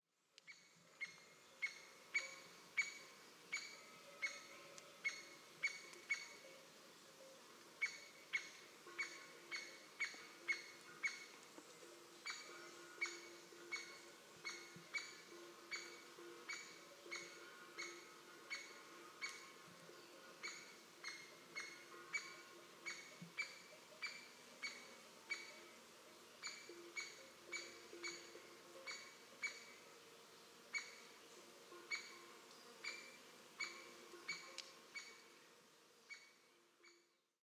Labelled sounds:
White-backed Woodpecker (Dendrocopos leucotos)
- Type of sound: alarm call, call
- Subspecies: lilfordi
- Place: Baztan, Navarra, Navarra, Spain
- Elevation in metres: 850
- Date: 2021-08-10 10:30